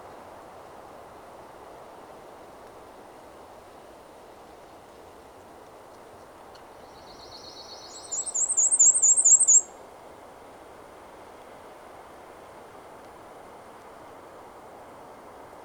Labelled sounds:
Black-and-white Warbler (Mniotilta varia)
- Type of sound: song